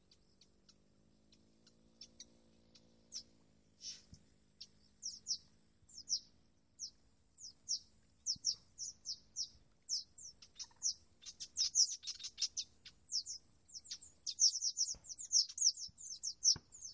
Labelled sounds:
Black-headed Weaver (Ploceus melanocephalus)